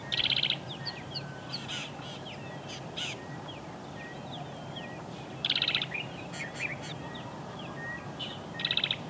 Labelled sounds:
Rattling Cisticola (Cisticola chiniana)
- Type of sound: call
- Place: Lake Chala, Tanzania
- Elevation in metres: 950
- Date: 2011-11-26 07:30
- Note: bush country